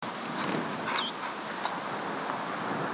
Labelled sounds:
Lapland Longspur (Calcarius lapponicus)
- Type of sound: flight call
- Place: island Schiermonnikoog, Netherlands
- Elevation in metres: 0
- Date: 2013-09-28 12:00